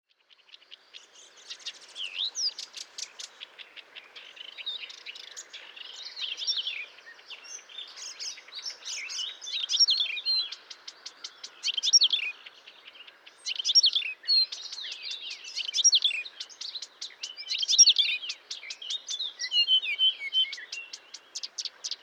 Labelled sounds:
Blyth's Reed Warbler (Acrocephalus dumetorum)
- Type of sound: song
- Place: Karlsborg, Västergötland, Sweden
- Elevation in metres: 90
- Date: 2016-05-28 04:54